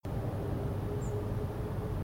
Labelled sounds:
European Robin (Erithacus rubecula)
- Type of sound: flight call
- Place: Châlons-en-Champagne, Marne, Grand Est, France
- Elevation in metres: 80
- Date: 2018-09-26 23:30